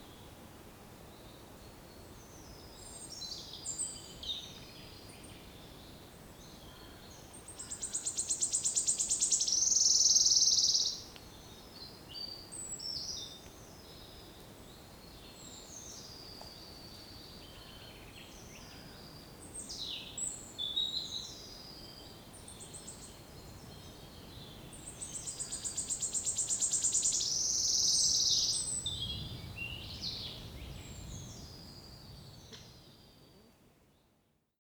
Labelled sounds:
Wood Warbler (Phylloscopus sibilatrix)
- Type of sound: song